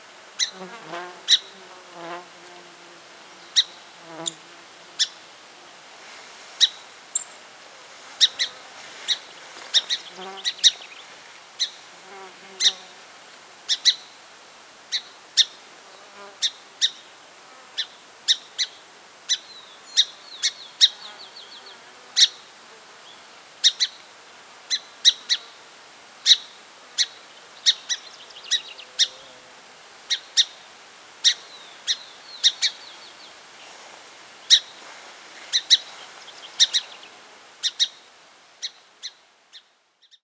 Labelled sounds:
Song Sparrow (Melospiza melodia)
- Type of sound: call